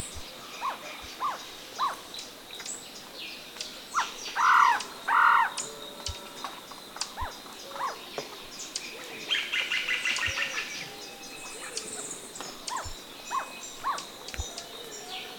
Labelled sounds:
Hispaniolan Trogon (Priotelus roseigaster)
- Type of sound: call, song
- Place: Zapotén, Independencia, Dominican Republic
- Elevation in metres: 1400
- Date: 2012-03-19
- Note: A few chuck calls and then one phrase of song